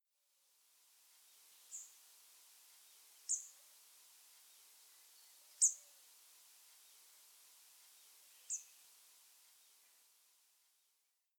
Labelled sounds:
Grey Wagtail (Motacilla cinerea)
- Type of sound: flight call
- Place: Arnhem, Arnhem, Gelderland, Netherlands
- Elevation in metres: 10
- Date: 2017-06-19 06:31